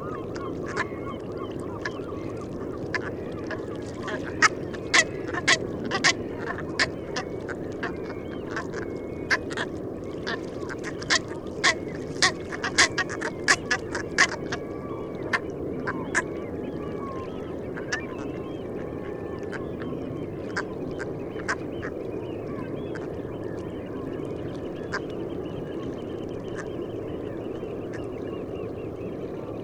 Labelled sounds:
Brant Goose (Branta bernicla)
- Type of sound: call